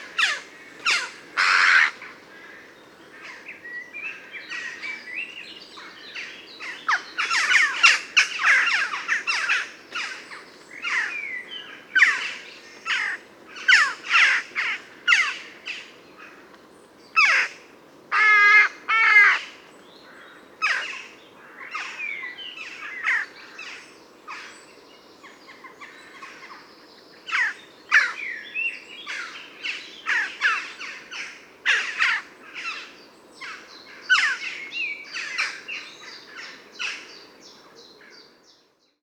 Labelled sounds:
Western Jackdaw (Coloeus monedula)
- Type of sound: call